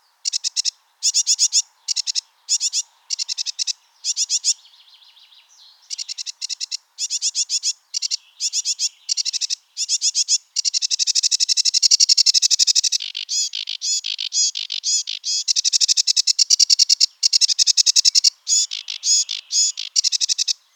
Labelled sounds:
Sedge Warbler (Acrocephalus schoenobaenus)
- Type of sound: song